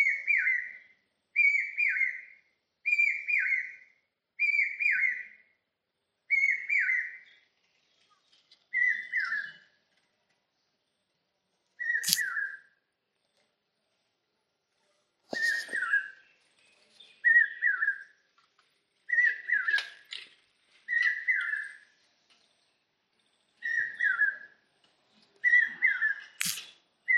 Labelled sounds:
Common Hawk-Cuckoo (Hierococcyx varius)